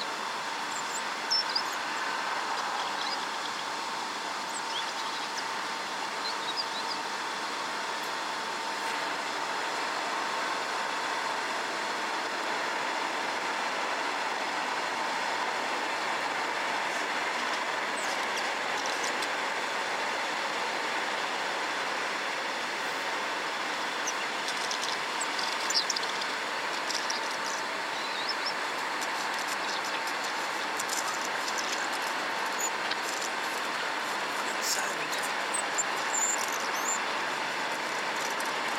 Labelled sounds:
Black Redstart (Phoenicurus ochruros)
- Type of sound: subsong